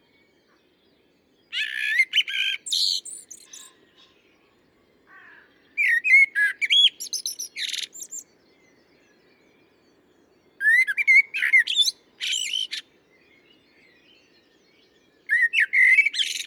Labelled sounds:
Common Blackbird (Turdus merula)
- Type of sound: song